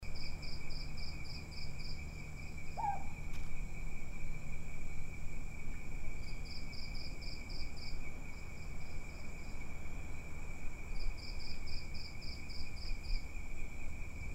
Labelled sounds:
Collared Scops Owl (Otus lettia)
- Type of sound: song
- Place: Ko Phra Thong Island Nature Resort, Thailand
- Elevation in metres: 10
- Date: 2016-02-20 03:55